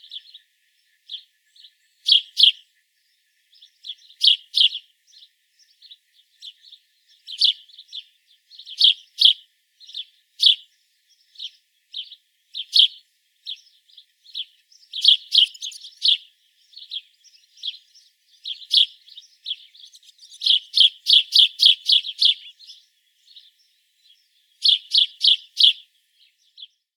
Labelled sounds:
House Sparrow (Passer domesticus)